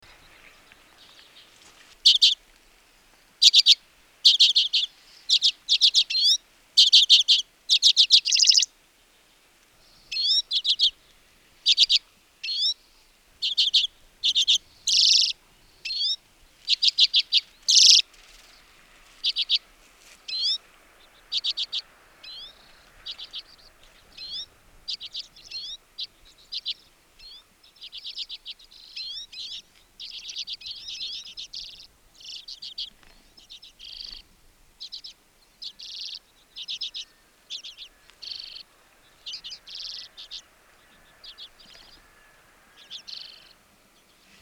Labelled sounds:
Arctic Redpoll (Acanthis hornemanni)
- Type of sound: song
- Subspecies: exilipes
- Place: Cape Nome, Nome Census Area, Alaska, United States
- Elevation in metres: 100
- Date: 2013-05-22 13:20
- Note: individual #3. Natural vocalization; song from a bird perched with a group of five in a small patch of willows along a steep slope just off the ocean. At 0:18 all of the birds take off and sing from the air. ID confirmed as Hoary on three of the birds, but not the other two, so I can't say with certainty that all of the birds vocalizing while flying are that species. The perched bird was confirmed visually